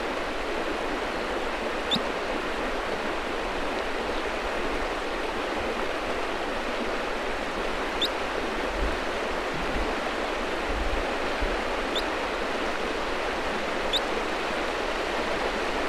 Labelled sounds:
Double-banded Plover (Charadrius bicinctus)
- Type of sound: alarm call